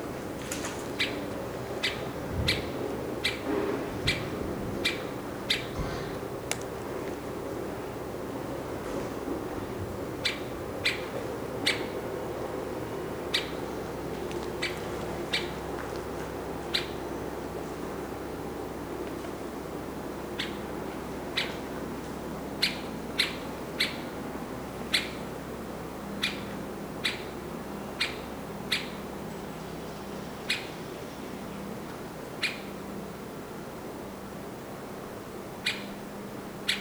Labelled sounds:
Eurasian Three-toed Woodpecker (Picoides tridactylus)
- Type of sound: call